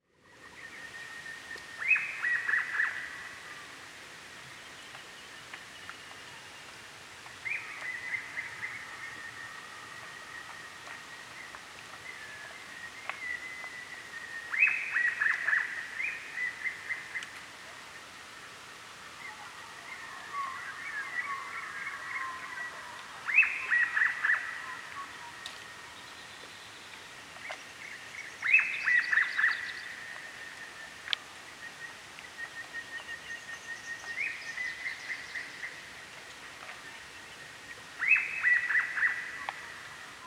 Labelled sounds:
Hooded Robin (Melanodryas cucullata)
- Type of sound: song
- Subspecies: cucullata
- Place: Wyperfeld National Park (near Yaapeet), Victoria, Australia
- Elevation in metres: 80
- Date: 2014-10-11 06:00